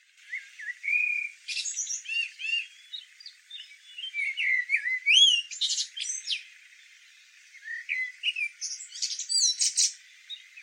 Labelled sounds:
Common Blackbird (Turdus merula)
- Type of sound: song
- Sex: male
- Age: adult
- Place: Zoljani, Općina Oprisavci, Brodsko-posavska županija, Croatia
- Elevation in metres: 80
- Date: 2021-07-03 13:30
- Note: HPF 2000Hz, noise reduction